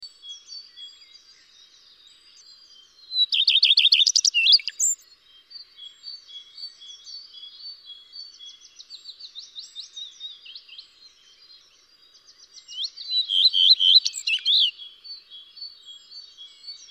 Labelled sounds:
Common Redstart (Phoenicurus phoenicurus)
- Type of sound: song
- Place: Källedalen, Fröstorp, Tibro, Västergötland, Sweden
- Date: 2006-05-07